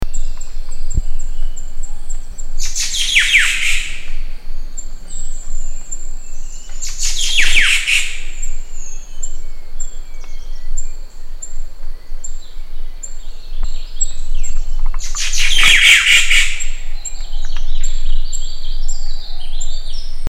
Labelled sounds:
Malia (Malia grata)
- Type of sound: call
- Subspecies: stresemanni
- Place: Sulawesi, Lore Lindu, Danau Tambing, Indonesia
- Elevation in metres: 1700
- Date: 2011-08-09 07:00